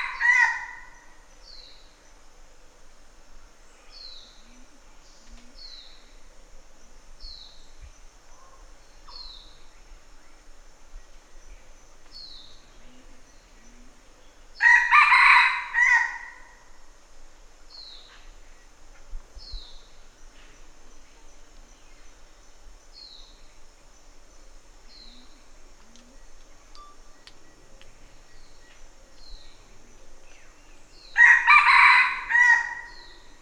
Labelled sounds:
Red Junglefowl (Gallus gallus)
- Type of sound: song